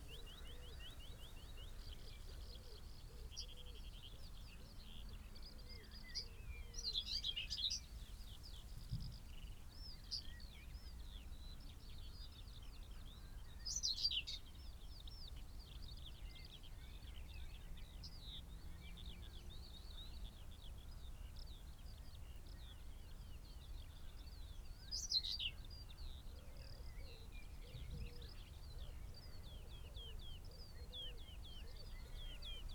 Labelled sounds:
Common Whitethroat (Curruca communis)
- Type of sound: song